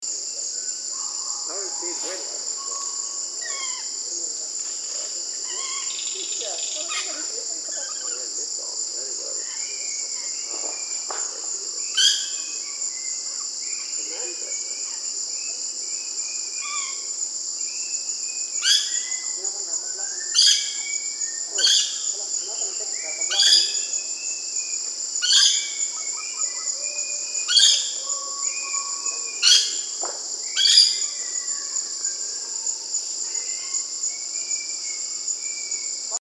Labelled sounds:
Black-winged Lory (Eos cyanogenia)
- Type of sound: call
- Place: Biak, Papua Barat (West Papua), Indonesia
- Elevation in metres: 120
- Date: 2013-07-15 16:01